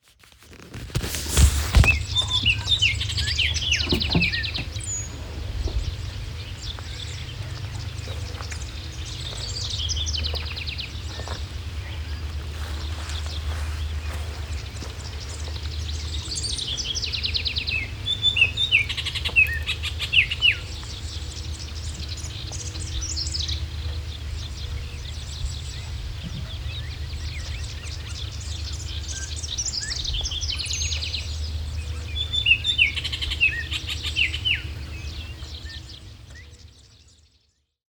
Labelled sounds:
Baltimore Oriole (Icterus galbula)
- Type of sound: song
- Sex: male
- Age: adult
- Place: Quivera NWR - Kid's Fishing Pond, Stafford Cty, Kansas, United States
- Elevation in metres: 550
- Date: 2022-06-19 6:33